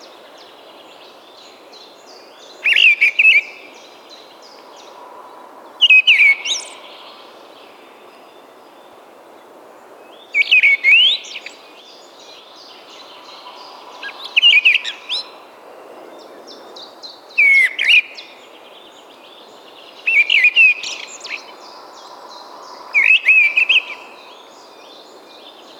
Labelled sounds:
Mistle Thrush (Turdus viscivorus)
- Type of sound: song